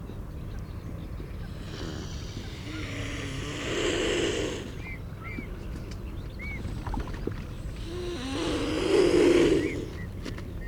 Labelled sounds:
Mute Swan (Cygnus olor)
- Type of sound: call
- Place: City of Leeds (near Methley), West Yorkshire, England, United Kingdom
- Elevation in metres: 10
- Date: 2000-07-23